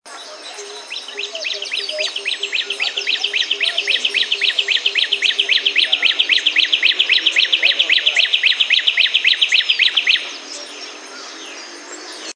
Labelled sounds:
Bangwa Forest Warbler (Bradypterus bangwaensis)
- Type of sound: song
- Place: Obudu Cattle Ranch, Cross River., Nigeria
- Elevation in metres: 1600
- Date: 2015-04-11 07:30
- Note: Same as XC241759